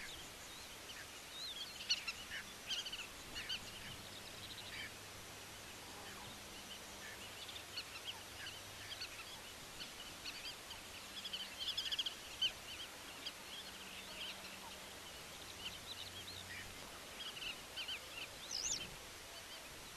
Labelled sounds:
Collared Pratincole (Glareola pratincola)